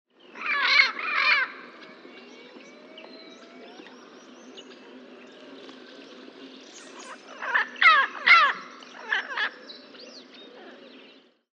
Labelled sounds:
Turquoise-fronted Amazon (Amazona aestiva)
- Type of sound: call
- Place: North-east of Taco Pozo, Chaco, Argentina
- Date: 2013-10-23 07:00